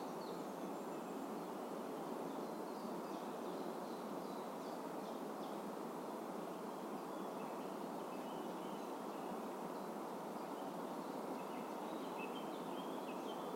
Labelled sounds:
Eurasian Blackcap (Sylvia atricapilla)
- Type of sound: song